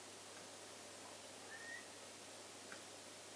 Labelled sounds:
Eurasian Curlew (Numenius arquata)
- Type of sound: nocturnal flight call
- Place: Nijmegen, Nijmegen, Gelderland, Netherlands
- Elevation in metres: 30
- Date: 2020-06-19 02:55